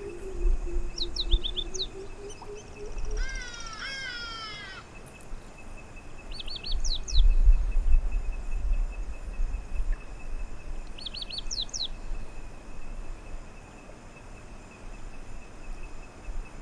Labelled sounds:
African Pied Wagtail (Motacilla aguimp)
- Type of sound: song